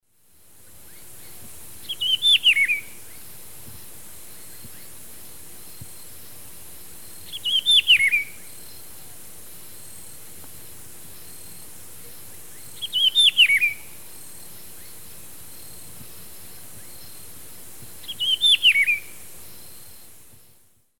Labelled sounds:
Rufous-browed Peppershrike (Cyclarhis gujanensis)
- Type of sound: song
- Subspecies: contrerasi
- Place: Cajamarca: 3 km NNE of San José de Lourdes, Peru
- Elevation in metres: 1780